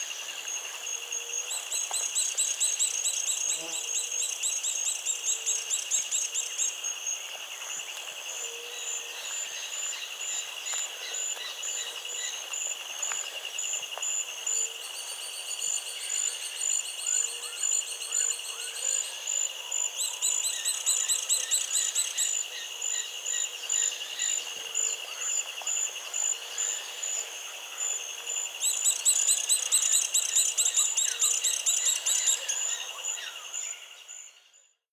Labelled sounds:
Shining-green Hummingbird (Chrysuronia goudoti)
- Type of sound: song
- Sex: male
- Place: Mana Dulce, Cundinamarca, Colombia
- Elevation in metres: 380
- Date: 2020-06-13 18:00